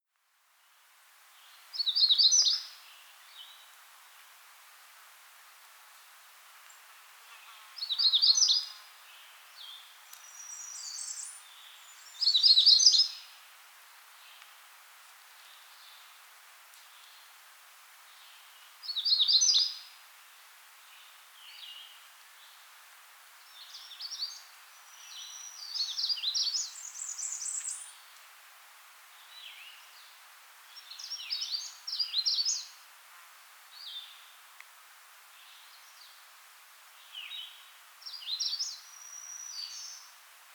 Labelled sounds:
Magnolia Warbler (Setophaga magnolia)
- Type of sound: song
- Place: Locust Spring, Blue Grass, Highland County, Virginia, United States
- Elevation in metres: 1100
- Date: 2017-06-03 09:30
- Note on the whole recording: Field Number: VA2017 JRS 53; canopy of pine stand; same individual as XC501243